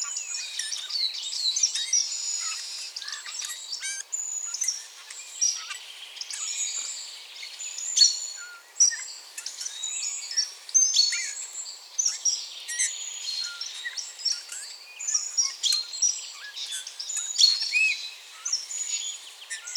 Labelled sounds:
Eurasian Bullfinch (Pyrrhula pyrrhula)